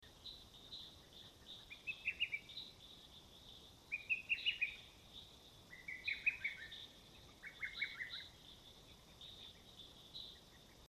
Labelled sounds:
Lesser Cuckoo (Cuculus poliocephalus)
- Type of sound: call
- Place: 20th Mile, Pedong, West Bengal, India
- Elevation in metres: 1700
- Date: 2016-06-01 05:30